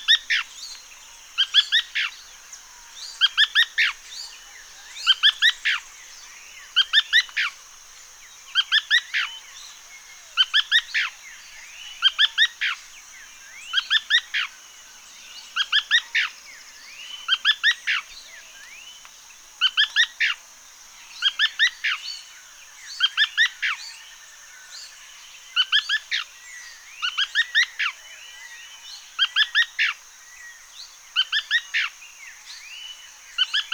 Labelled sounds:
Rufous-breasted Spinetail (Synallaxis erythrothorax)